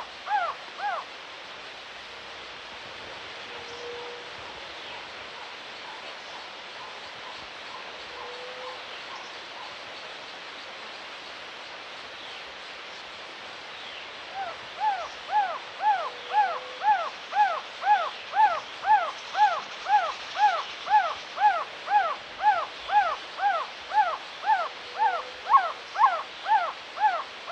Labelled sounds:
Black-tailed Trogon (Trogon melanurus)
- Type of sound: song